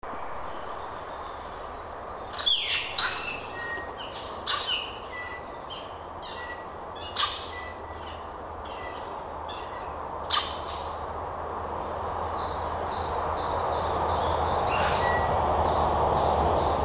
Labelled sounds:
Tooth-billed Bowerbird (Scenopoeetes dentirostris)
- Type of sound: call, song
- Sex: male
- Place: Crater Lakes National Park (near Lake Barrine), Queensland, Australia
- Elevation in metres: 750
- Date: 2013-10-08 09:00
- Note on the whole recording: Singing above his bower stage, note the mimicry of Bower's Shrike-thrush contact call